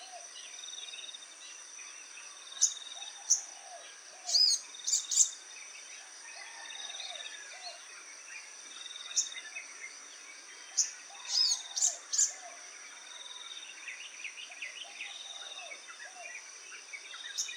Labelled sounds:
Olive-backed Sunbird (Cinnyris jugularis)
- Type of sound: song